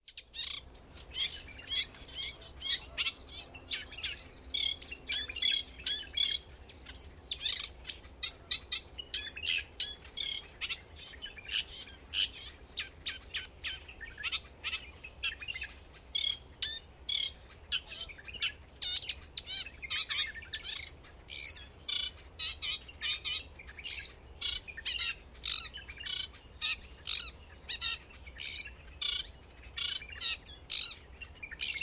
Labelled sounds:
Eurasian Reed Warbler (Acrocephalus scirpaceus)
- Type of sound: call
- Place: Al Wathba Wetland Reserve, United Arab Emirates
- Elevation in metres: 20
- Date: 2015-04-30 18:00
- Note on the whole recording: Singing strongly very close to track; mainly within reed fringe but other birds nearby showing very well